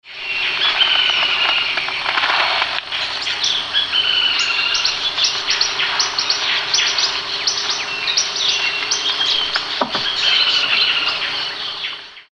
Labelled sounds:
Dark-breasted Spinetail (Synallaxis albigularis)
- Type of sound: song
- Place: Puerto Nariño, Amazonas, Colombia
- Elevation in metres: 70
- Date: 2019-07-21 10:30